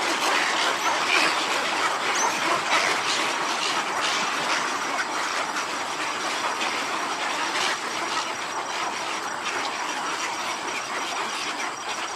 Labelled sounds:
Western Cattle Egret (Bubulcus ibis)
- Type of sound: call